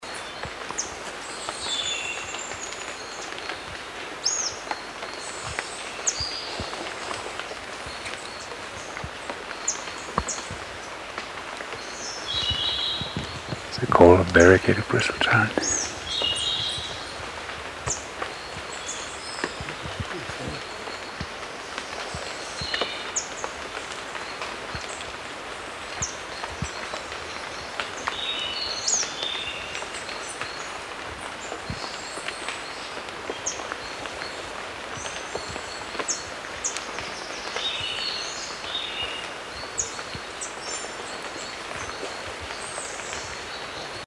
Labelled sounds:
Variegated Bristle Tyrant (Pogonotriccus poecilotis)
- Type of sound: call
- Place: Napo: 'Cabañas San Isidro', 1-2 km SW Cosanga, Ecuador
- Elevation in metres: 2050
- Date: 2005-02-20 08:45